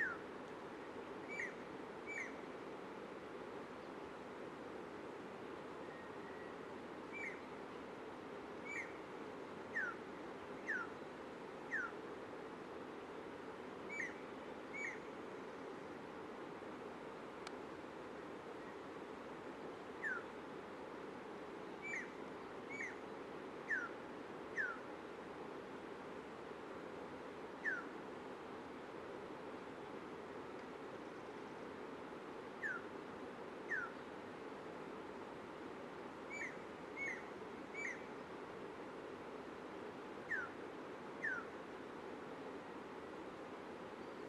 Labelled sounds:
Scarlet-rumped Cacique (Cacicus microrhynchus)